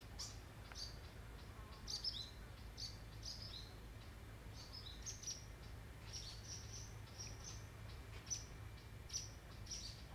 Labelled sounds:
Barn Swallow (Hirundo rustica)
- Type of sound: alarm call, flight call
- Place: Eğirdir, Eğirdir, Isparta, Turkey
- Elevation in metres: 900
- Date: 2022-07-31 11:00
- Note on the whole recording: The birds attacked by sparrowhawk began to fly in panic